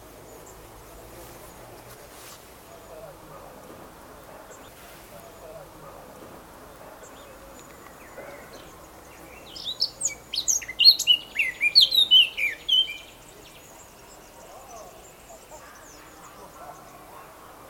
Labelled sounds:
Eurasian Blackcap (Sylvia atricapilla)
- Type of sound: song